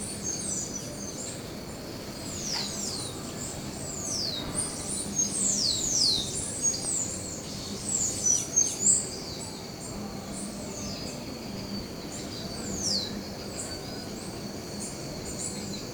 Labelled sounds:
Bananaquit (Coereba flaveola)
- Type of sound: song